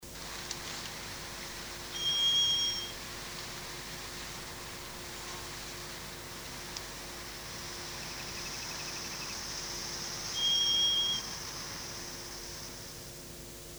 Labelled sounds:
White-eared Solitaire (Entomodestes leucotis)
- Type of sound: song
- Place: Huánuco: Paty Trail, Peru
- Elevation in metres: 2150
- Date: 1983-08-09